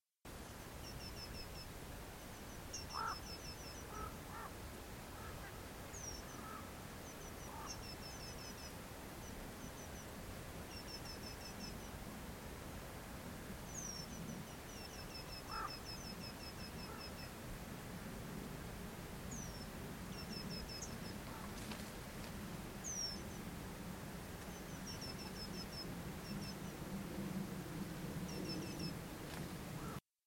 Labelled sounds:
Eurasian Penduline Tit (Remiz pendulinus)
- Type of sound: call
- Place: Tübingen (near Dußlingen), Tübingen, Baden-Württemberg, Germany
- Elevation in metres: 420
- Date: 2013-10-16 16:30
- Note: flock of three foraging and giving very quiet contact calls